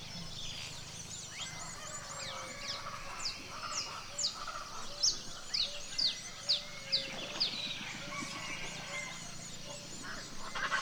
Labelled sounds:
Speckled Chachalaca (Ortalis guttata)
- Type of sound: song